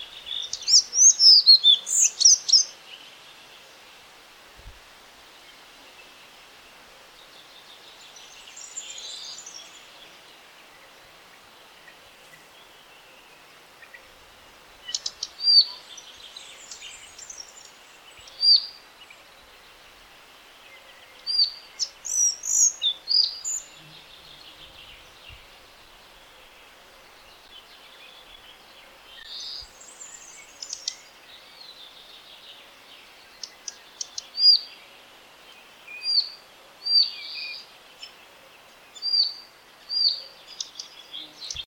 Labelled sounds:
Collared Flycatcher (Ficedula albicollis)